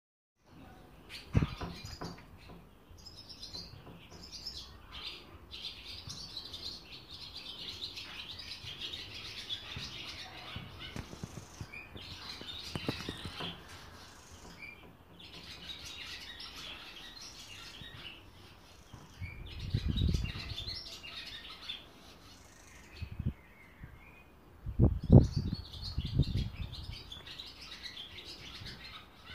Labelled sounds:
Barn Swallow (Hirundo rustica)
- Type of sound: song
- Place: Region Hannover (near Uetze), Niedersachsen, Germany
- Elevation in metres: 50
- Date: 2019-06-12 16:30
- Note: Bird nesting every year in a cowshed